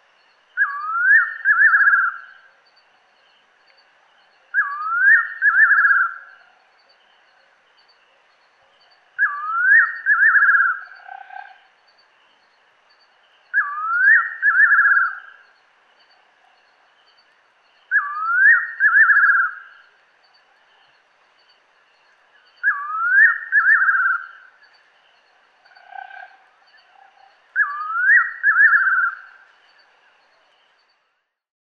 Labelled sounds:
Fiery-necked Nightjar (Caprimulgus pectoralis)